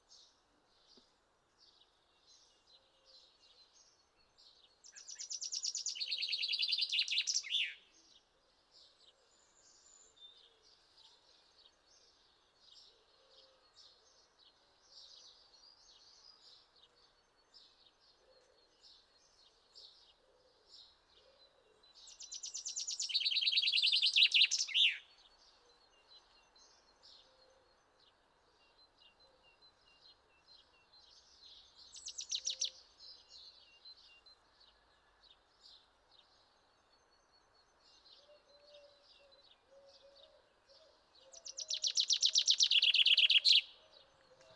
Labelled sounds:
Common Chaffinch (Fringilla coelebs)
- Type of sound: song